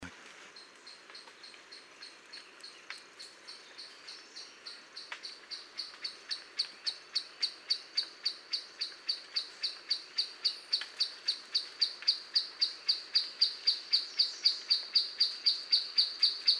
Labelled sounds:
Plain-winged Woodcreeper (Dendrocincla turdina)
- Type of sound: song
- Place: Parque do Zizo, Sao Paulo state, Brazil
- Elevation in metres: 700
- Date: 2006-11-10 06:29
- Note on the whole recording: humid forest - 2 cuts